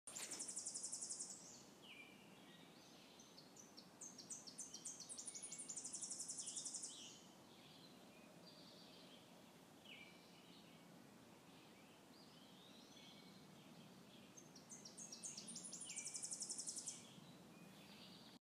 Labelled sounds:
Tennessee Warbler (Leiothlypis peregrina)
- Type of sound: song
- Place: New Kensington, Allegheny County, Pennsylvania, United States
- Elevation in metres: 320
- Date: 2015-05-24 09:30